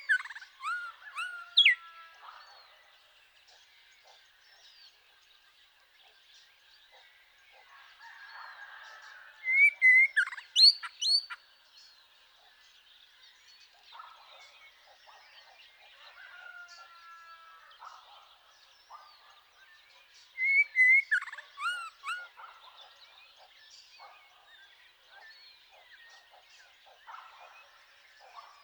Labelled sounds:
Blue Mockingbird (Melanotis caerulescens)
- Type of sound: song